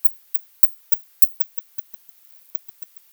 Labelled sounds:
Common Noctule (Nyctalus noctula)